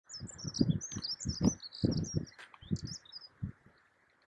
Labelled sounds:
Dunnock (Prunella modularis)
- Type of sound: song
- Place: Mesocco, Hinterrhein District, Graubünden, Switzerland
- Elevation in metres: 2000
- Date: 2017-05-28 10:30